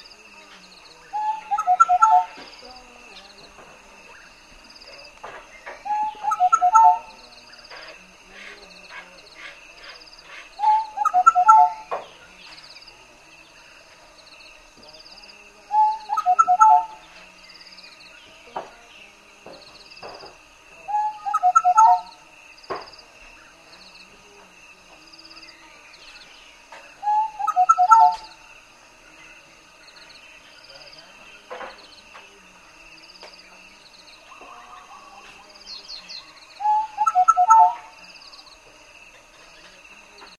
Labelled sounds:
Tropical Boubou (Laniarius major)